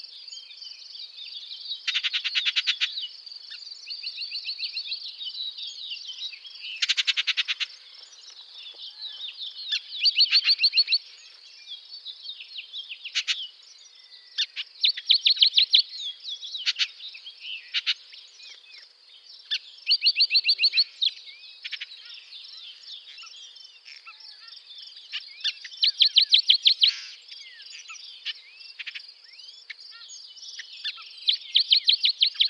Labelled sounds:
Bullock's Oriole (Icterus bullockii)